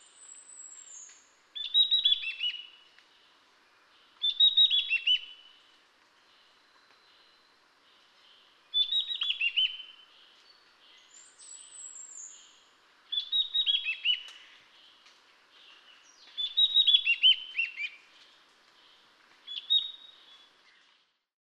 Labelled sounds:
Mountain Wren-Babbler (Gypsophila crassa)
- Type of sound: song